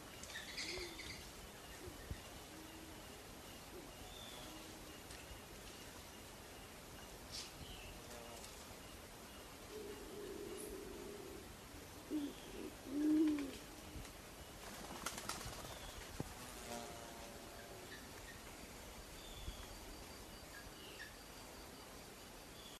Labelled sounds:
Scaled Pigeon (Patagioenas speciosa)
- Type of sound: song